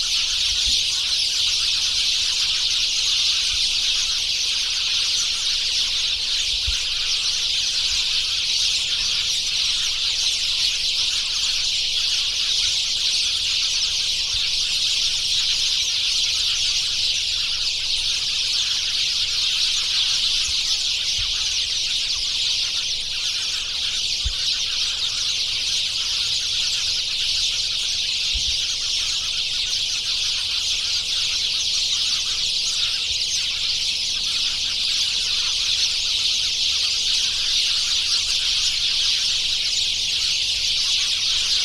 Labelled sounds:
Spanish Sparrow (Passer hispaniolensis)
- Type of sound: call